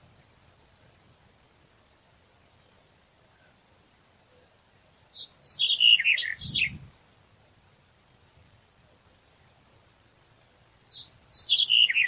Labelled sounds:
Black-headed Bunting (Emberiza melanocephala)
- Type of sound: song